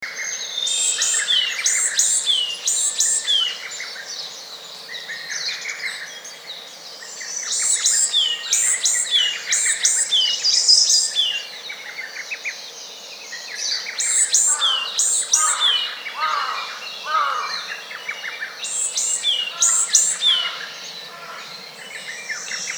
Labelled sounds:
Owston's Tit (Sittiparus owstoni)
- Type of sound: song
- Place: Miyake-jima, lakeside (2), Japan
- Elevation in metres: 60
- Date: 2013-06-18 12:22
- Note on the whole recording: Often split as Owston's Tit. In tall deciduous woodland. Same bird as XC155877